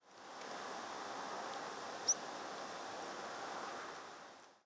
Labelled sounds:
Black Redstart (Phoenicurus ochruros)
- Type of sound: nocturnal flight call
- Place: Tarnos, Landes, Nouvelle-Aquitaine, France
- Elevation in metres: 40
- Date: 2024-03-14 02:50